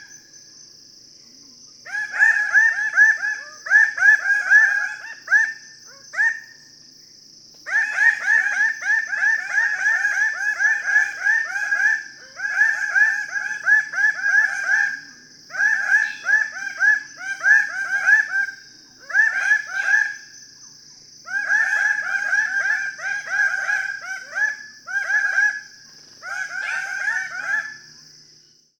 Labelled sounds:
Red Bird-of-paradise (Paradisaea rubra)
- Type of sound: song